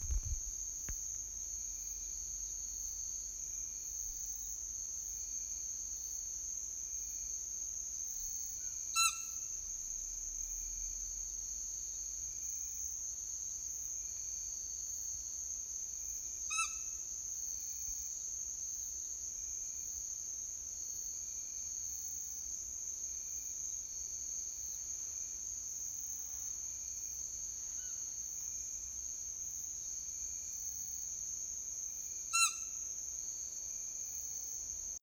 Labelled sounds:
Stygian Owl (Asio stygius)